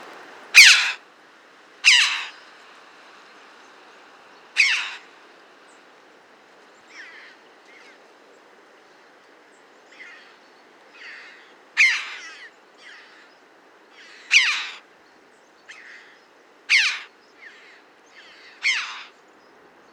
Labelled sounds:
Red-billed Chough (Pyrrhocorax pyrrhocorax)
- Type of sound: flight call
- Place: Arrondissement de Quimper (near Cléden-Cap-Sizun), Finistere, Brittany, France
- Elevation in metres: 40
- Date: 2023-10-31 08:30